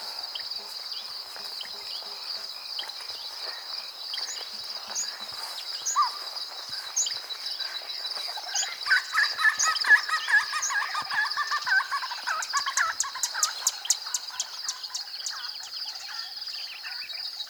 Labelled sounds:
Northern Red Bishop (Euplectes franciscanus)
- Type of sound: call
- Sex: male
- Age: adult
- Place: Tujereng Woodland, Gambia
- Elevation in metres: 20
- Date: 2018-10-19 09:04